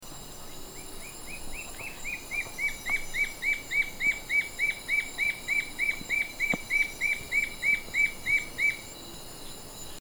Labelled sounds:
Rusty-breasted Nunlet (Nonnula rubecula)
- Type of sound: song
- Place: Três Lagoas, Mato Grosso do Sul, Brazil
- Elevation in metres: 320
- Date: 2012-06-30 16:00
- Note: Casa da Floresta - FNJV 29717